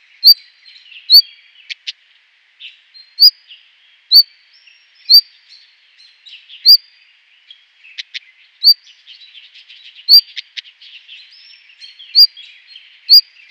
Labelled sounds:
Red-flanked Bluetail (Tarsiger cyanurus)
- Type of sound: song